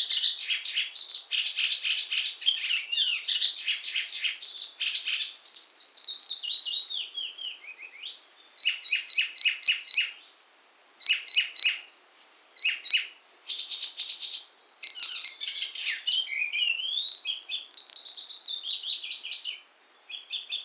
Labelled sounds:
Icterine Warbler (Hippolais icterina)